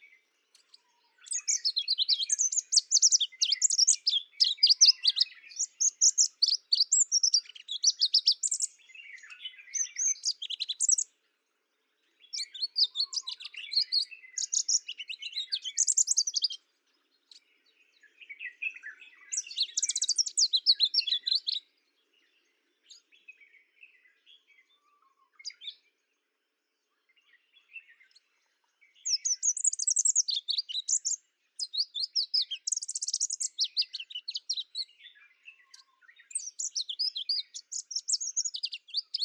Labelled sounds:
Pallas's Leaf Warbler (Phylloscopus proregulus)
- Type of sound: subsong